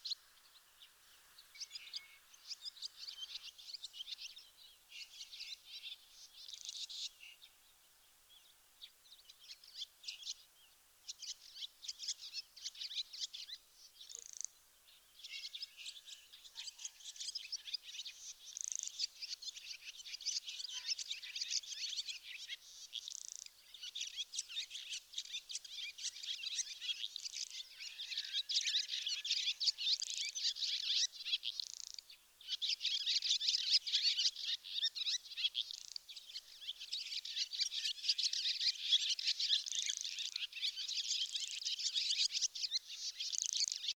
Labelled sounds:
Barn Swallow (Hirundo rustica)
- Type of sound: song